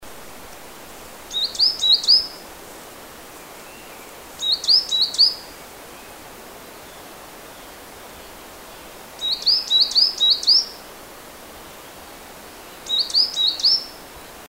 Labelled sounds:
Coal Tit (Periparus ater)
- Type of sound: song
- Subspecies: ater
- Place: Plateau de Beille, Pech, Midi-Pyrenees, France
- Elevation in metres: 1600
- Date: 2011-05-15
- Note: Two or three birds seen moving through pines